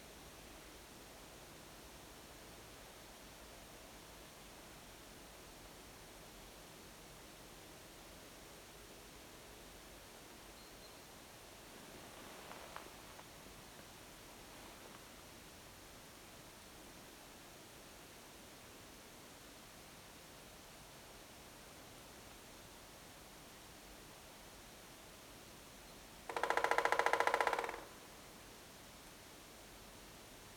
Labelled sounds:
Eurasian Three-toed Woodpecker (Picoides tridactylus)
- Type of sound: drumming